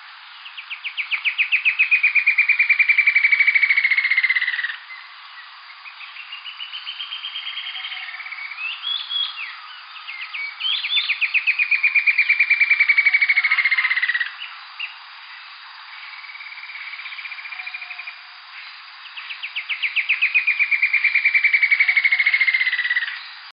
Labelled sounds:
Leaden Antwren (Myrmotherula assimilis)
- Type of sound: song